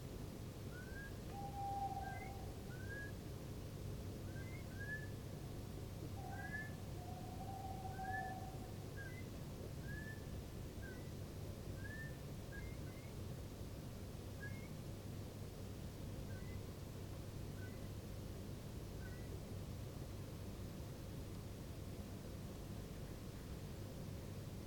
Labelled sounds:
Eurasian Curlew (Numenius arquata)
- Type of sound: flight call, nocturnal flight call
- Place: Arrondissement de Caen (near Feuguerolles-Bully), Calvados, Normandie, France
- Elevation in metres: 60
- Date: 2022-09-15 01:42